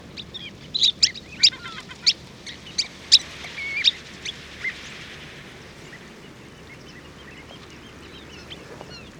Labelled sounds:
Sanderling (Calidris alba)
- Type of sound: flight call
- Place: Île-de-Sein, Finistère, Bretagne, France
- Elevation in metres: 0
- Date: 2020-09-04 08:00